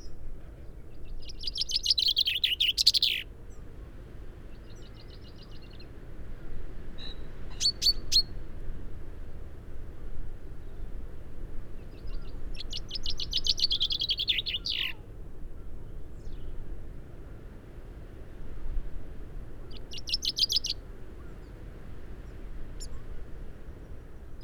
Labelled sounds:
Common Chaffinch (Fringilla coelebs)
- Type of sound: song